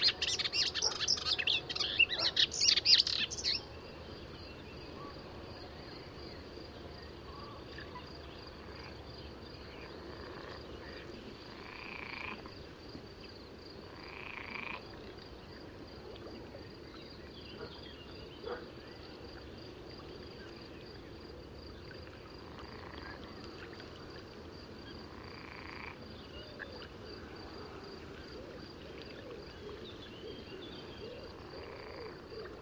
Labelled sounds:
Melodious Warbler (Hippolais polyglotta)
- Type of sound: song